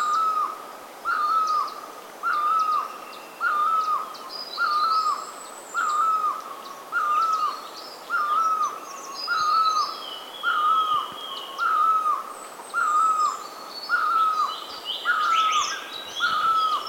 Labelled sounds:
Great Barbet (Psilopogon virens)
- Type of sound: song